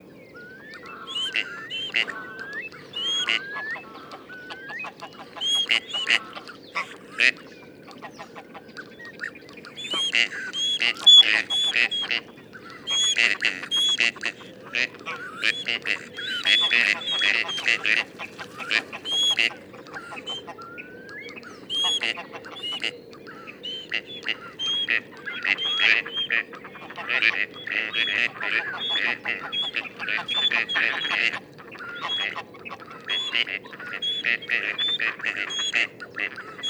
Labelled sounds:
Gadwall (Mareca strepera)
- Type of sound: call, courtship
- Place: Wheldrake Ings NR, York, England, United Kingdom
- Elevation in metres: 10
- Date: 2023-04-05 06:30